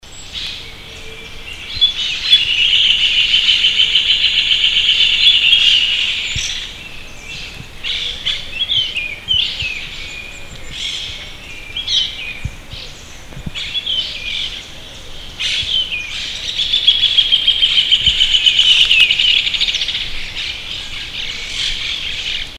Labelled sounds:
Rufous Hornero (Furnarius rufus)
- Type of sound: song
- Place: San Clemente, Santa María, Córdoba, Argentina
- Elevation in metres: 950
- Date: 2004-12-20 08:00